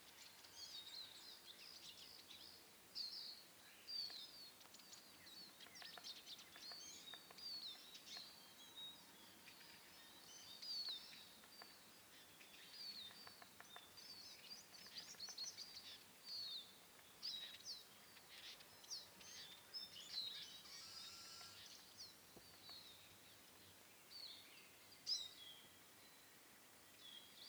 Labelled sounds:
Eurasian Siskin (Spinus spinus)